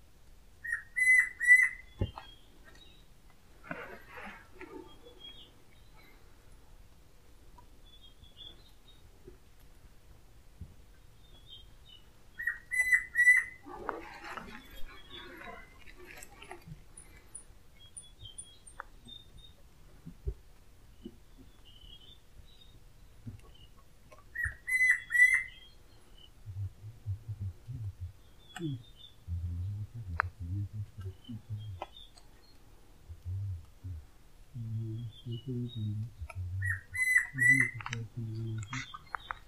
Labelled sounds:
Yellow-breasted Antpitta (Grallaria flavotincta)
- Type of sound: song